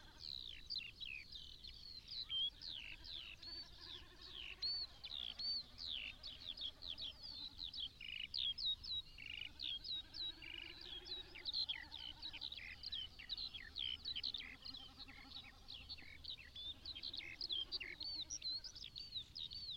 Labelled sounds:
Common Snipe (Gallinago gallinago)